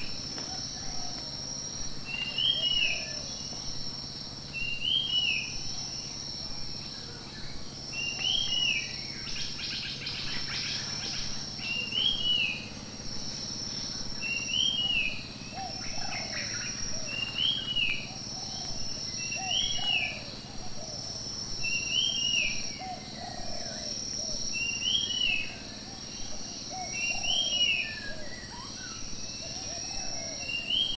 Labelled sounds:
Puff-throated Babbler (Pellorneum ruficeps)
- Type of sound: song